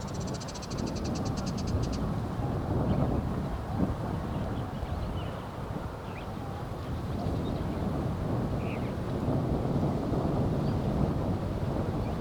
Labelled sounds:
Scissor-tailed Kite (Chelictinia riocourii)
- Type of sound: call